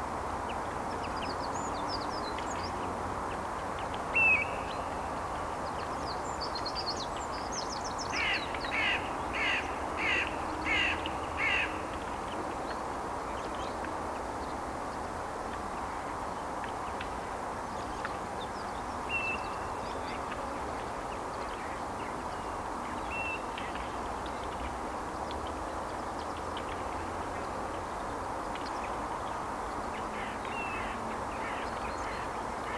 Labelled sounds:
European Golden Plover (Pluvialis apricaria)
- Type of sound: flight call